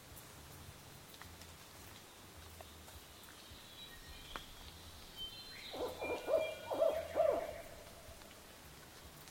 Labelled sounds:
Fulvous Owl (Strix fulvescens)
- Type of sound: song
- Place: Departamento de La Paz, Honduras
- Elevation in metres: 1800
- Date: 2018-05-26 09:30